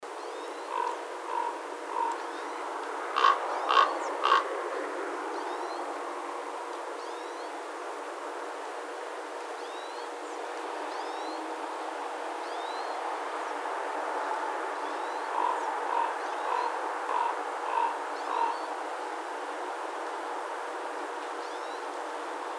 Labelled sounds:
Northern Raven (Corvus corax)
- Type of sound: call
- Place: Big Sky, Gallatin County, Montana, United States
- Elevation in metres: 1900
- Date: 2016-07-28 06:19
- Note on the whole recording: Call and response from two birds (the first more distant)